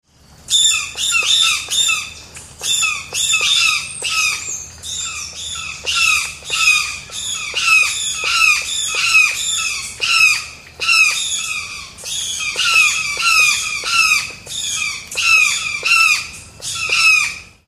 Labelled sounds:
Brown Jay (Psilorhinus morio)
- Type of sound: call
- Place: Rancho Naturalista, Costa Rica
- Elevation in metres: 950
- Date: 2016-09-23 06:30
- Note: Apparently a family group coming in to the moth light, as there were both adults and immatures in the mix. They effectively chased all the other birds away while they took advantage of the easy breakfast!